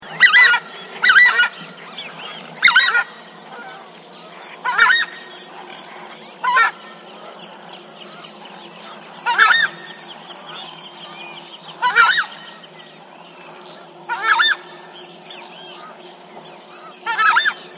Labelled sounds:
Southern Screamer (Chauna torquata)
- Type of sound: flight call
- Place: Close to Trinidad, along road to San Javier, Beni, Bolivia
- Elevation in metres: 125
- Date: 1997-02-19 18:30